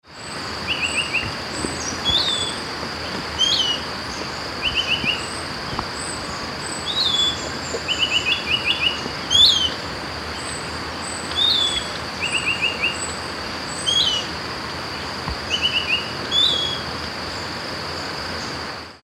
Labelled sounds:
Piratic Flycatcher (Legatus leucophaius)
- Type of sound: call, calls by presumed pair
- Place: Argentina Jujuy: PN Calilegua, Argentina
- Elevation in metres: 1500
- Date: 2000-01-30 17:45